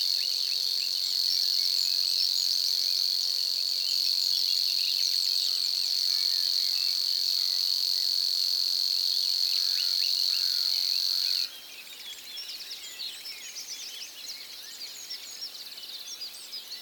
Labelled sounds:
Savi's Warbler (Locustella luscinioides)